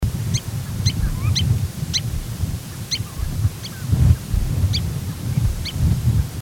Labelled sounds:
Sanderling (Calidris alba)
- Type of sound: flight call
- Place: Tipperne, Denmark
- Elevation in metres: 0
- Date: 1982-07-26